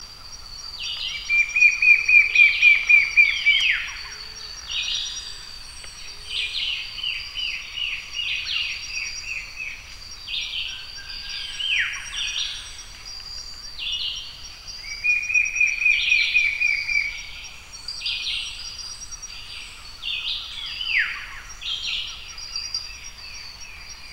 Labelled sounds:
Fringe-backed Fire-eye (Pyriglena atra)
- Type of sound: song
- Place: Crasto forest, Sergipe, Brazil
- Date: 2004-02-03 06:30
- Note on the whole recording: ID certainty 100%. (Archiv. tape 306 side A track 2 seq. A)